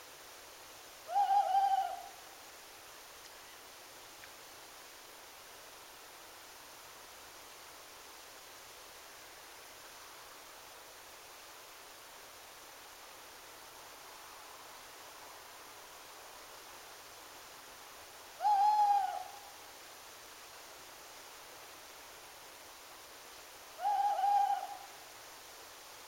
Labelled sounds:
Tawny Owl (Strix aluco)
- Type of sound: song